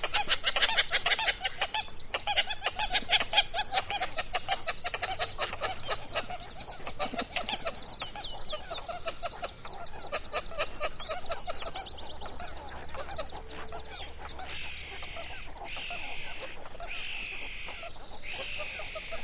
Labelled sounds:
Wattled Jacana (Jacana jacana)
- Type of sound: call